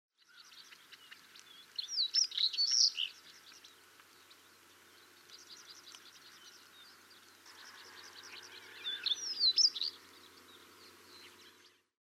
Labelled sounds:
African Stonechat (Saxicola torquatus)
- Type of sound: song
- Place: South of Swellendam, Western Cape, South Africa
- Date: 2017-09-27 09:30